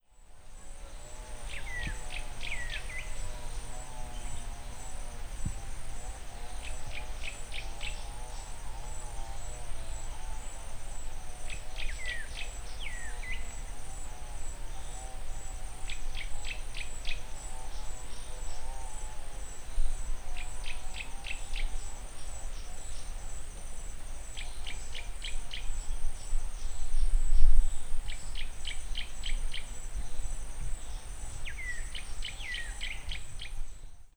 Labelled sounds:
Grey-backed Camaroptera (Camaroptera brevicaudata)
- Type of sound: song
- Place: Frenchman's Lodge, Ghana
- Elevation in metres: 90
- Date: 2023-08-09 15:30